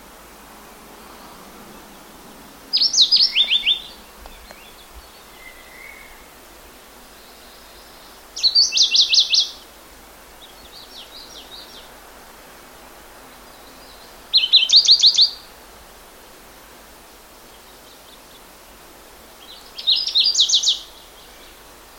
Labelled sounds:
Martens's Warbler (Phylloscopus omeiensis)
- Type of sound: song